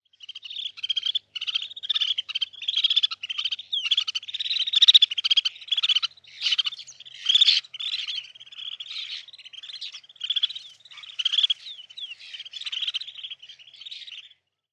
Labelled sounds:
Snow Bunting (Plectrophenax nivalis)
- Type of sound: flight call
- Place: Bådahällan, Umeå Municipality, Västerbotten County, Sweden
- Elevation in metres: 0
- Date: 2023-04-08 07:00